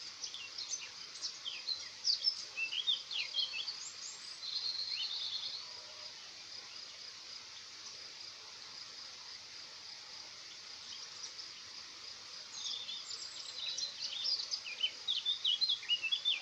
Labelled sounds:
Eurasian Blackcap (Sylvia atricapilla)
- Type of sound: song